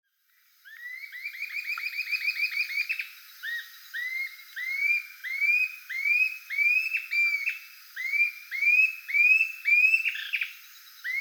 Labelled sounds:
Grey-hooded Attila (Attila rufus)
- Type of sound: song
- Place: RPPN Serra Bonita, Camacan-BA, Bahia, Brazil
- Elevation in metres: 800
- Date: 2017-05-10 06:30